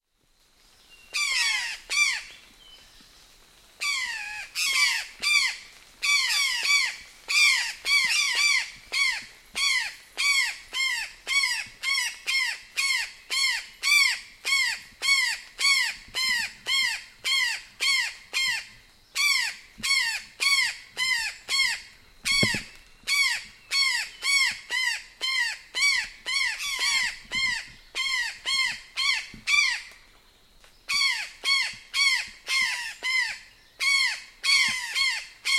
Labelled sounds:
Brown Jay (Psilorhinus morio)
- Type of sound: call
- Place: Tikal National Park, old airstrip, Peten, Guatemala
- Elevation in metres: 240
- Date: 2018-08-01 08:30
- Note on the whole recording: Seen calling very close to trail and, seemingly, mobbing recordist